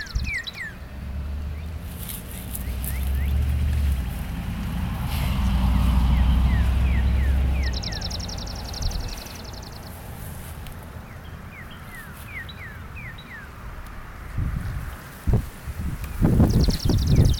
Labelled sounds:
Swamp Sparrow (Melospiza georgiana)
- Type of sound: song